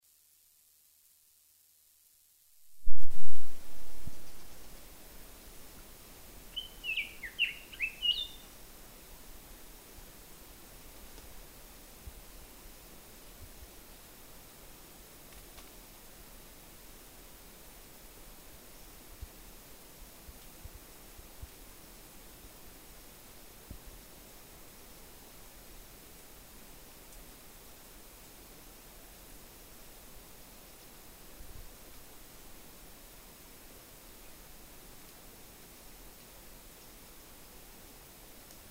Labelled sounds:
Black-backed Grosbeak (Pheucticus aureoventris)
- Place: El Silencio. Subachoque. Cundinamarca, Colombia
- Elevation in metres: 2550
- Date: 2010-08-04 5:15